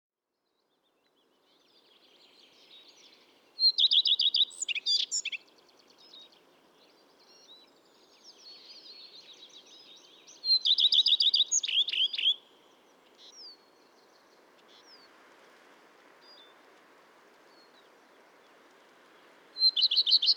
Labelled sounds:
Common Redstart (Phoenicurus phoenicurus)
- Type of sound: song
- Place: Tivedens National Park, Västergötland, Sweden
- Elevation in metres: 170
- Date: 2016-05-18 12:04